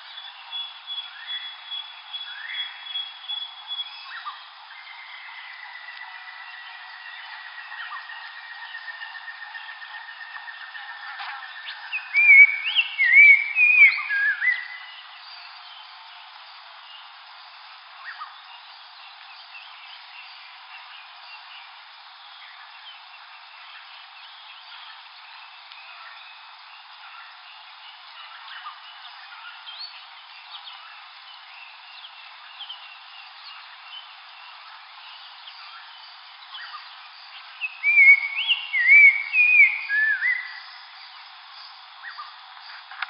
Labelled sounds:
Black-crowned Tchagra (Tchagra senegalus)
- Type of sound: song